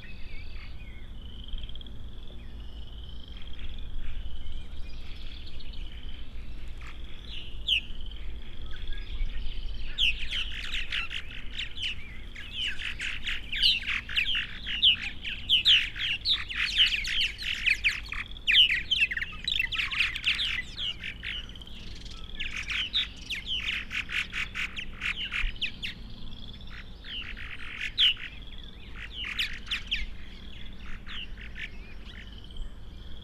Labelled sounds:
Purple Martin (Progne subis)